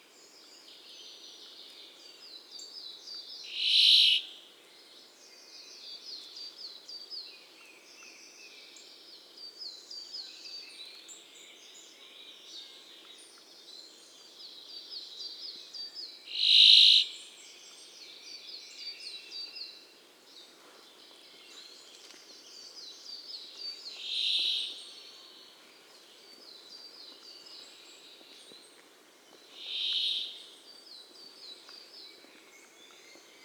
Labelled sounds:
Brambling (Fringilla montifringilla)
- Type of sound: alarm call, call, song
- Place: Road to Teplie Ozera, Irkutsk Oblast, Russian Federation
- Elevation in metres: 480
- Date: 2019-06-20 05:00